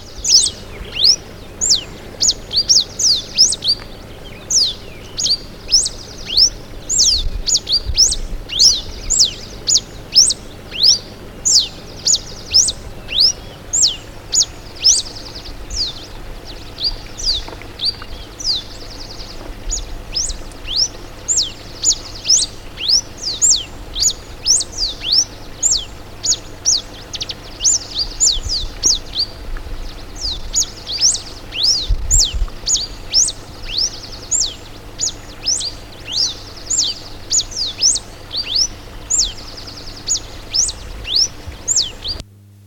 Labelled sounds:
Ringed Warbling Finch (Microspingus torquatus)